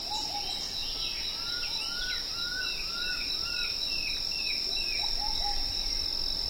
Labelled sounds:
Fasciated Antshrike (Cymbilaimus lineatus)
- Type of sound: song
- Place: Otanche, Boyacá, Otanche, La Ye, Serranía de las Quinchas, Colombia
- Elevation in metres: 1450
- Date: 2006-01-07